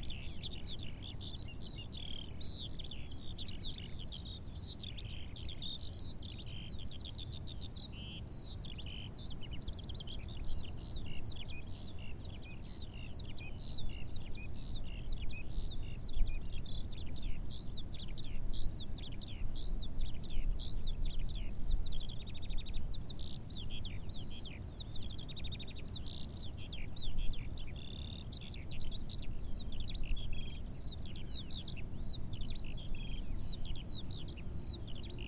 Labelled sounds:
Eurasian Skylark (Alauda arvensis)
- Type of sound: song